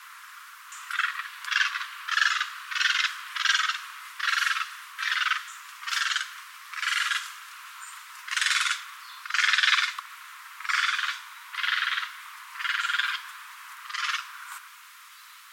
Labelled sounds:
Great Egret (Ardea alba)
- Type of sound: alarm call, flight call
- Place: Momas, Pyrénées-Atlantiques, Aquitaine, France
- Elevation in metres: 150
- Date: 2014-10-06 13:00